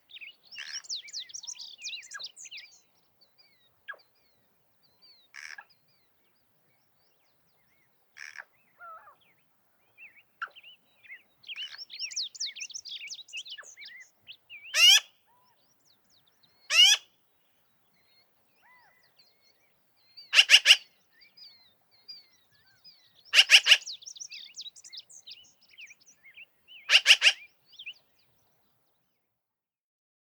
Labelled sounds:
Black-billed Magpie (Pica hudsonia)